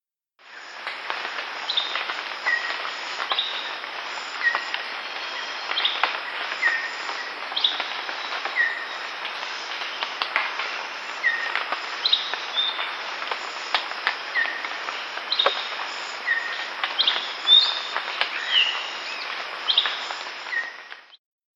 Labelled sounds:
Epaulet Oriole (Icterus cayanensis)
- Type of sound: call
- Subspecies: chrysocephalus
- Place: BDFFP, Amazonas state, Brazil
- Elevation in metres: 110